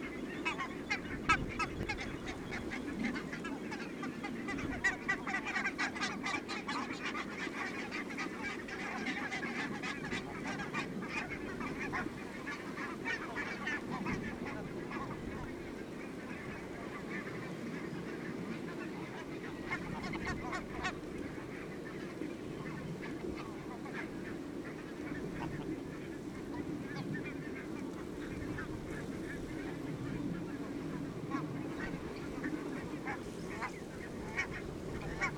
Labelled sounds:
Barnacle Goose (Branta leucopsis)
- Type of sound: call